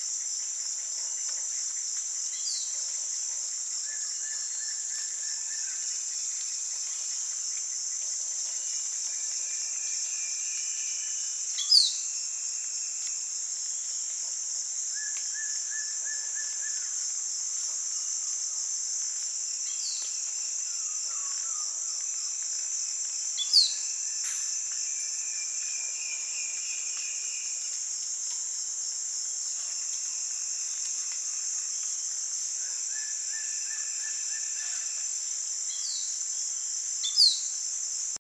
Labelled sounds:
Striolated Manakin (Machaeropterus striolatus)
- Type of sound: song